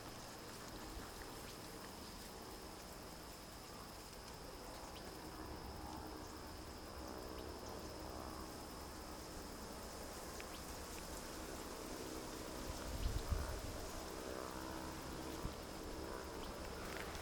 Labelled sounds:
Willow Flycatcher (Empidonax traillii)
- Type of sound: call
- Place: Zamorano University campus, San Antonio de Oriente, Departamento de Francisco Morazán, Honduras
- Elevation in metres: 750
- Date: 2016-12-27 17:05